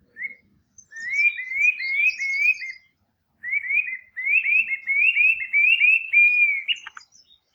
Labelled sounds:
Bright-rumped Attila (Attila spadiceus)
- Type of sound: call, song
- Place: San Matías Tlalancaleca, Puebla, Mexico
- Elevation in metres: 2200
- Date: 2019-02-25 07:00
- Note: medium size bird with grey wings and some yellow feathers on chest